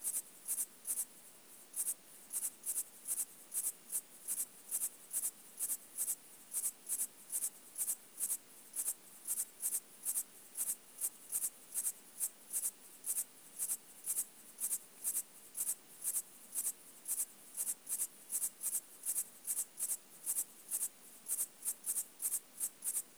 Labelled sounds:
Liara magna
- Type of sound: calling song